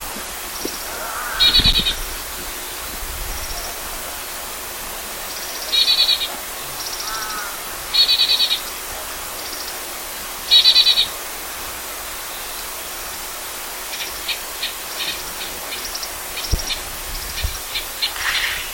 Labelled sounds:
Chinese White-browed Rosefinch (Carpodacus dubius)
- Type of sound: call, flight call
- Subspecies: femininus
- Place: Bei Zha Forest Reserve, Qinghai, China
- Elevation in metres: 4000
- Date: 2014-07-08 13:30
- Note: Female calling and flight call at the end as she flew between two pines